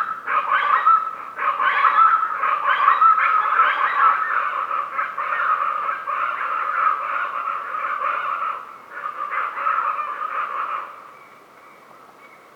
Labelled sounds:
Plain Chachalaca (Ortalis vetula)
- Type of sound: song